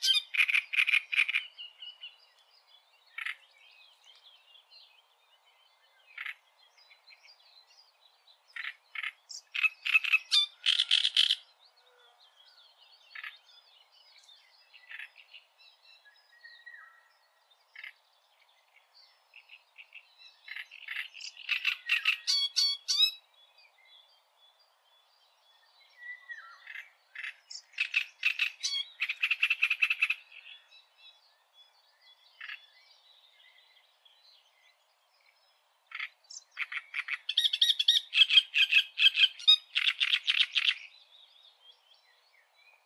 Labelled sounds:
Great Reed Warbler (Acrocephalus arundinaceus)
- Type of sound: song